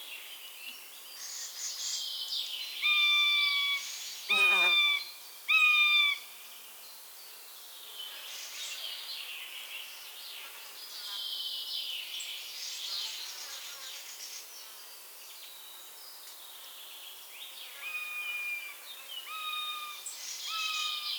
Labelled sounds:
Common Buzzard (Buteo buteo)